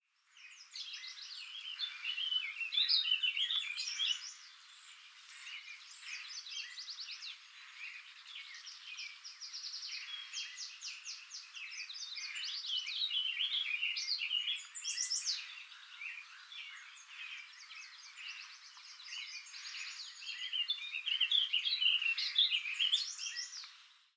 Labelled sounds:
Warbling Vireo (Vireo gilvus)
- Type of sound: song
- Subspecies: gilvus
- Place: McKinnon Flats, Alberta, Canada
- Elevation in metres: 950
- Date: 2016-06-12 11:10